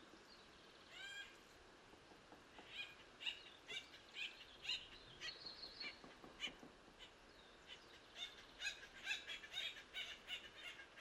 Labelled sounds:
Acorn Woodpecker (Melanerpes formicivorus)